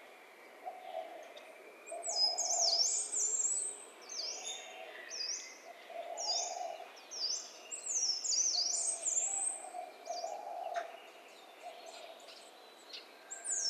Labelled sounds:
Yellow-browed Warbler (Phylloscopus inornatus)